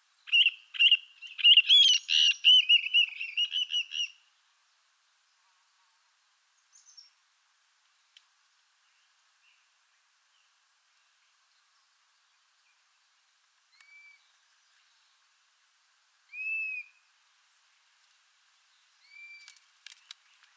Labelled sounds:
Dusky-capped Flycatcher (Myiarchus tuberculifer)